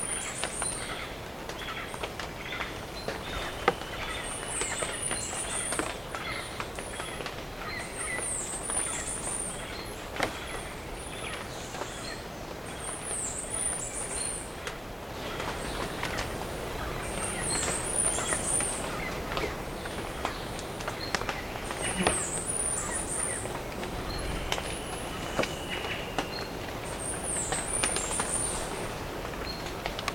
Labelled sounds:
Chestnut-capped Brushfinch (Arremon brunneinucha)